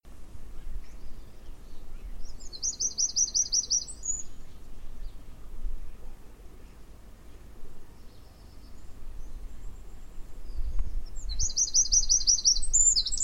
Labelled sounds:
Eurasian Wren (Troglodytes troglodytes)
- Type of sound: song
- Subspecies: hebridensis
- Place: opp Ledaig Rd End, Na h-Eileanan an Iar, Scotland, United Kingdom
- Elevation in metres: 20
- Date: 2015-04-14 09:00